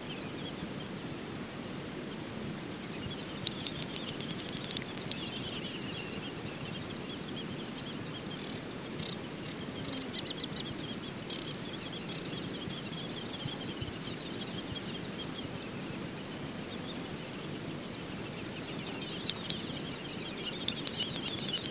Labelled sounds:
Great Snipe (Gallinago media)
- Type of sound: song